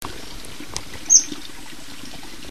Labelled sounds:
Golden-crowned Tanager (Iridosornis rufivertex)
- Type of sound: call
- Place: Colombia Lepipuerto, Serrania de los Yariguies, Colombia
- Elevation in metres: 2900